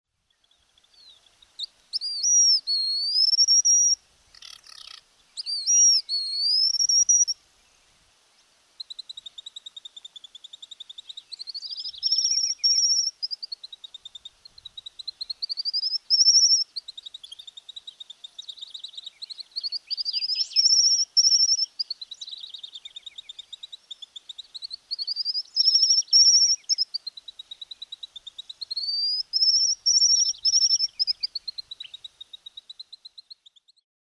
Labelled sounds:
White-naped Xenopsaris (Xenopsaris albinucha)
- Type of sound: song, song 2
- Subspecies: albinucha
- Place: Bajos Submeridionales (Laguna El Palmar), Vera, Santa Fe, Argentina
- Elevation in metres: 2